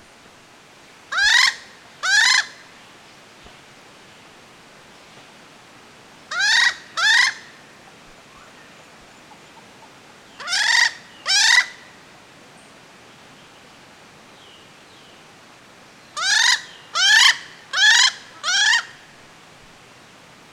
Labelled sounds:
White-necked Crow (Corvus leucognaphalus)
- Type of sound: call
- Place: Paraiso Caño Hondo, Hato Mayor, Dominican Republic
- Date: 2012-03-22